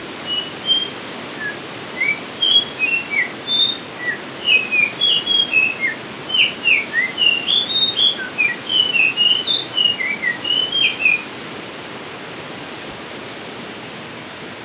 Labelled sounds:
White-browed Shortwing (Brachypteryx montana)
- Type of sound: song
- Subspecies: montana
- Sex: male
- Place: Gunung Gede National Park, Java, Indonesia
- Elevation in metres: 1630
- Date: 1996-04-04